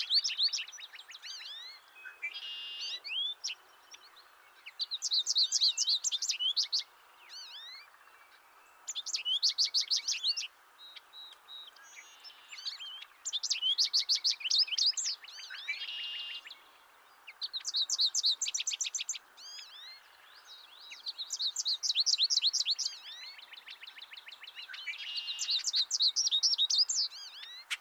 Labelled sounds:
American Goldfinch (Spinus tristis)